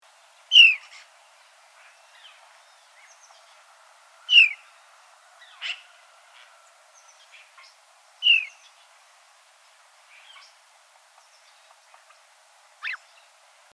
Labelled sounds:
Yellow-billed Magpie (Pica nuttalli)
- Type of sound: call
- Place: Happy Canyon Road, Santa Barbara Co., California, United States
- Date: 2009-01-05 07:30